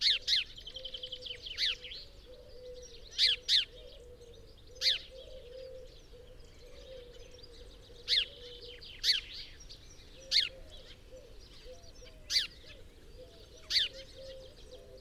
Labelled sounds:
Eurasian Tree Sparrow (Passer montanus)
- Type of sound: call